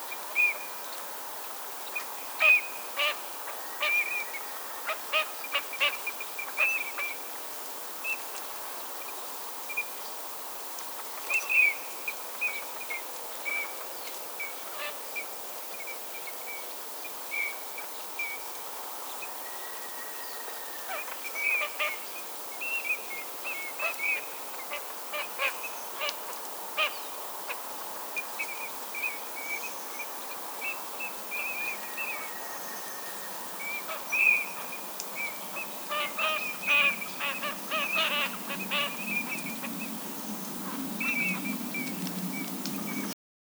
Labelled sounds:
Eurasian Teal (Anas crecca)
- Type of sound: call, mating season calls
- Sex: female, male
- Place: Zellsee Südteich, Weilheim-Schongau (near Wessobrunn), Oberbayern, Bayern, Germany
- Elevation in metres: 600
- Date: 2016-02-20 10:58
- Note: 20 Eurasian Teals, excited, 13 female and 7 male, swimming around each other, producing these two different kinds of calls. Weather: about 0 grade C, smelting snow on the ways, grey sky